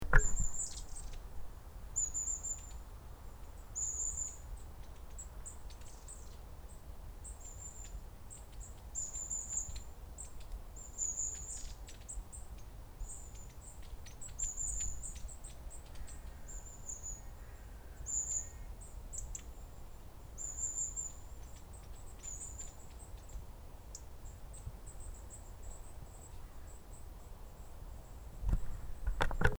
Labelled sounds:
Long-tailed Tit (Aegithalos caudatus)
- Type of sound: call, flight call
- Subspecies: rosaceus
- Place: Great Britain (near Manton), Rutland, England, United Kingdom
- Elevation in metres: 90
- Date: 2022-12-13 09:30